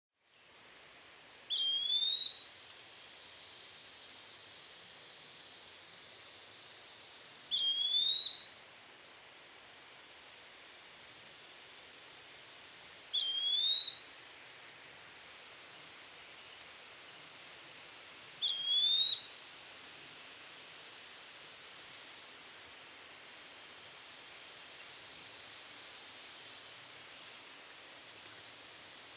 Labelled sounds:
Eastern Wood Pewee (Contopus virens)
- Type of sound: call
- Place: Croatan NF, Millis Road area, Carteret County, North Carolina, United States
- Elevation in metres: 10
- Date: 2015-07-08 09:25